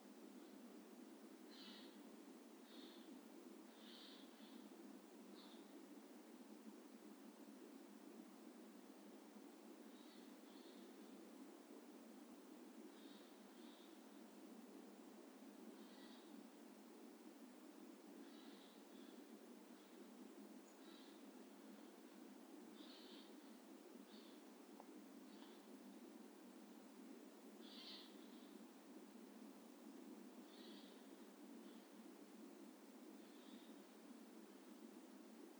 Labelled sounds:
Eurasian Jay (Garrulus glandarius)
- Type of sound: alarm call
- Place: Bobingen / Schwettinger -in Bayern, Germany
- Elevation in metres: 516
- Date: 2020-11-02